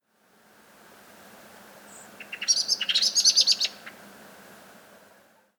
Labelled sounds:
Common Blackbird (Turdus merula)
- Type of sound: call
- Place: Tychy Hetmańska (near Tychy), Tychy, śląskie, Poland
- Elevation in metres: 260
- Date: 2019-12-01 06:51